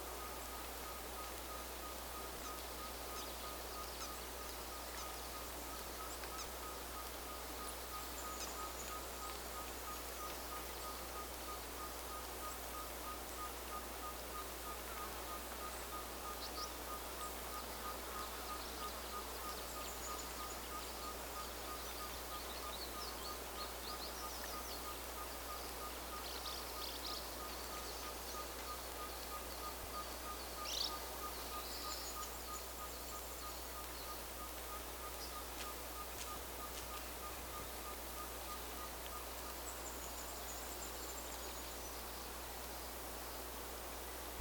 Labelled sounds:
Andean Pygmy Owl (Glaucidium jardinii)
- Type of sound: song